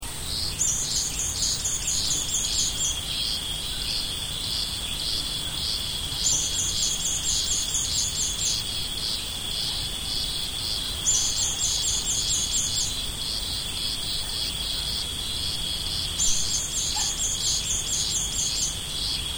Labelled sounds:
White-throated Hummingbird (Leucochloris albicollis)
- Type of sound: song
- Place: Parque Estadual Intervales, SP, Brazil
- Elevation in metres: 830
- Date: 2005-12-09 17:30
- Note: This song can be heard throughout the day